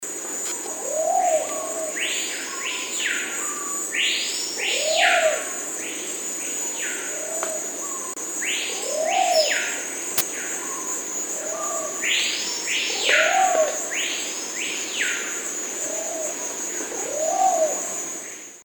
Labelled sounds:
Plumbeous Pigeon (Patagioenas plumbea)
- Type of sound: call
- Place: Guajará-Mirim, RO. c.20 km SE of Pakaas Palafitas Lodge, Brazil
- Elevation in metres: 130
- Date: 2003-03-30